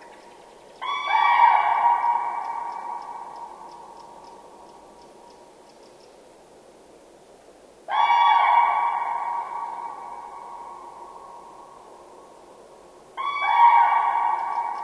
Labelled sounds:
Common Crane (Grus grus)